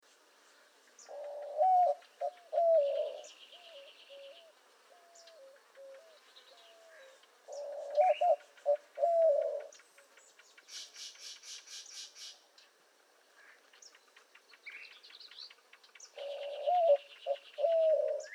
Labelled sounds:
White-winged Dove (Zenaida asiatica)
- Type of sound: song
- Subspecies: mearnsi
- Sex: male
- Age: adult
- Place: Leslie Canyon National Wildlife Refuge, Cochise County, Arizona, United States
- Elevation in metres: 1400
- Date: 2022-08-06 08:00
- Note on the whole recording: chorus of more than one bird